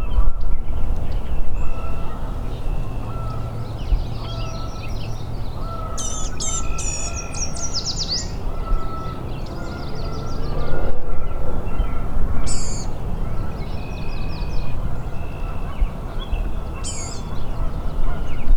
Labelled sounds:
Blue-grey Gnatcatcher (Polioptila caerulea)